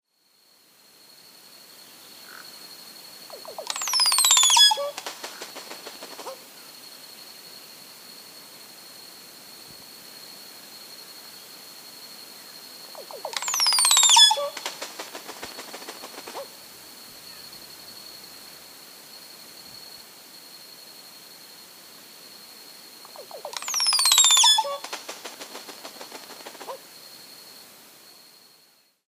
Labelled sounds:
Crested Oropendola (Psarocolius decumanus)
- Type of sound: song
- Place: Acambuco, Tartagal, Salta, Argentina
- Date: 2005-02-07